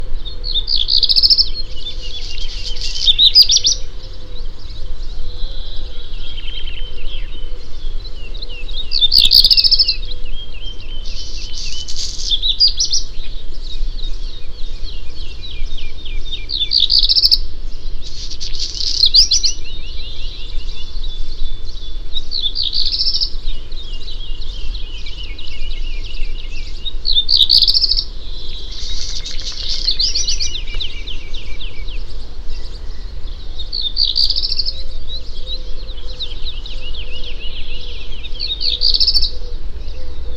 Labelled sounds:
Black Redstart (Phoenicurus ochruros)
- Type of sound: song
- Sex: male
- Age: adult
- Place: Arrondissement de Parthenay (near Vasles), Deux-Sèvres, Nouvelle-Aquitaine, France
- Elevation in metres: 160
- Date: 2023-06-15 07:00
- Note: -2dB